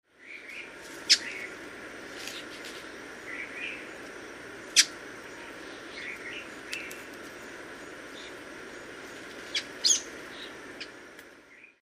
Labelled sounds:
Polynesian Triller (Lalage maculosa)
- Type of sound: call
- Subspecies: maculosa
- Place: Upolu, Apia, Palolo Deep Marine Reserve, Western Samoa
- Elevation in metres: 1
- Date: 2012-07-14 08:51
- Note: Bird foraging in coastal scrub. Equipment used: Telinga pro7 Stereo Dat Mic, Sound Devices 702